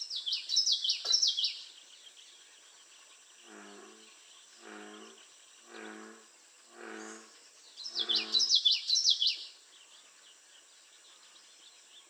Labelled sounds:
American Yellow Warbler (Setophaga aestiva)
- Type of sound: song